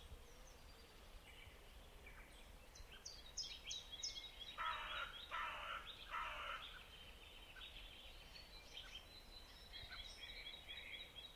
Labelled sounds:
Lesser Spotted Woodpecker (Dryobates minor)
- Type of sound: drumming